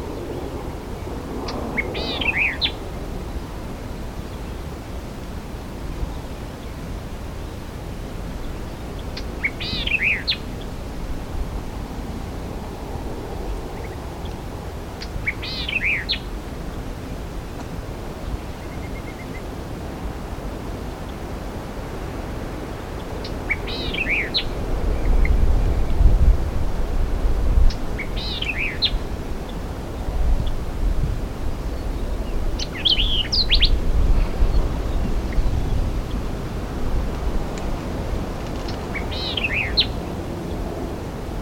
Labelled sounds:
White-eyed Vireo (Vireo griseus)
- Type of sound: song